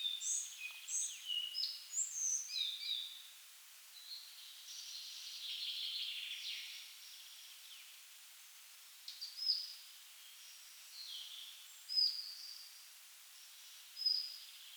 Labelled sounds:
Collared Flycatcher (Ficedula albicollis)